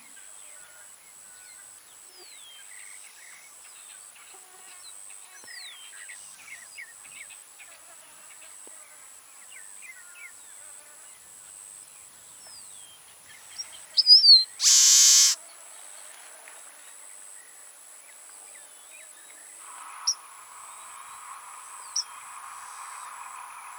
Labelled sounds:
Red-breasted Blackbird (Leistes militaris)
- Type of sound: song